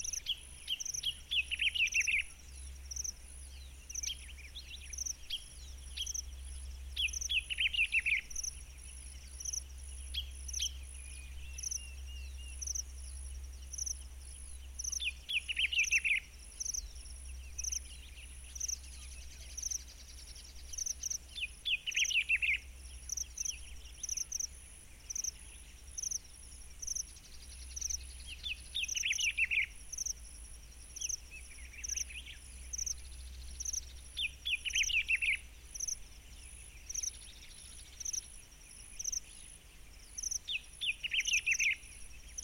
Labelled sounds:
Whistling Cisticola (Cisticola lateralis)
- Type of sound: song
- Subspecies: lateralis
- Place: Grel rubber plantation, Abura, Ghana
- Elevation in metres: 40
- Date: 2015-06-05 08:00
- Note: Very common in a wasteland within the rubber plantation